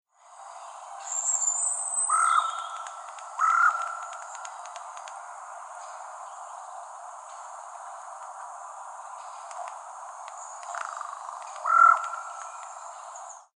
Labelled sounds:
Carrion Crow (Corvus corone)
- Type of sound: song
- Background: Roodborst)
- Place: Makegembos, Munte, Oost-Vlaanderen, Belgium
- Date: 2008-02-24 10:05
- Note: Also the soft clicking notes